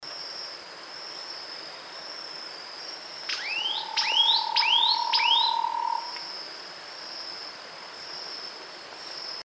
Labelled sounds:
Black-capped Foliage-gleaner (Philydor atricapillus)
- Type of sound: call
- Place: Parque Estadual Intervales. Barra Grande, Brazil
- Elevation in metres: 900
- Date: 2004-04-06 08:58